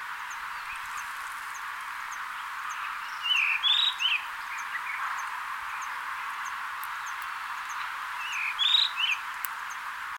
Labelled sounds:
Kurrichane Thrush (Turdus libonyana)
- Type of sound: song